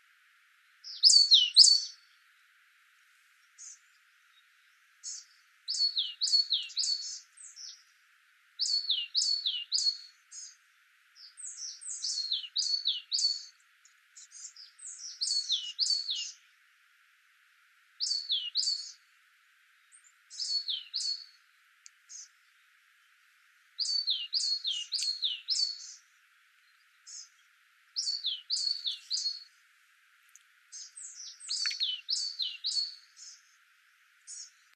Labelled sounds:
Yellow-bellied Tit (Pardaliparus venustulus)
- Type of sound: song